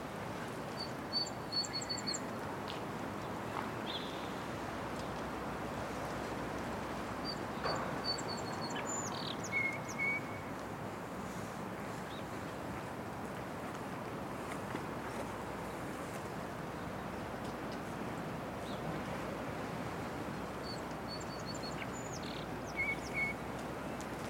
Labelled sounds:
Song Sparrow (Melospiza melodia)
- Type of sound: song
- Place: Arrondissement Sint-Niklaas (near Beveren), Oost-Vlaanderen, Vlaams Gewest, Belgium
- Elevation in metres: 0
- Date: 2022-02-22 11:00